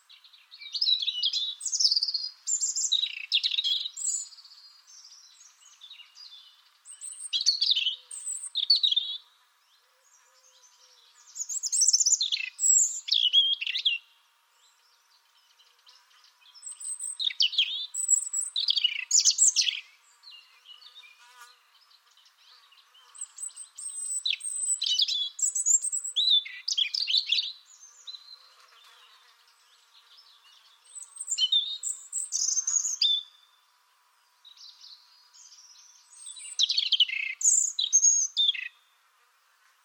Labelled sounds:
European Robin (Erithacus rubecula)
- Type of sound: song